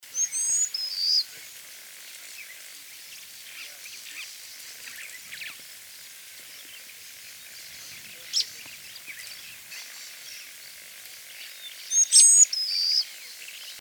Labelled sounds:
Red-cheeked Cordon-bleu (Uraeginthus bengalus)
- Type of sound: song
- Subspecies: bengalus
- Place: Baringo Cliffs, Lake Baringo, Kenya
- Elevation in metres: 1000
- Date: 2018-11-20 09:03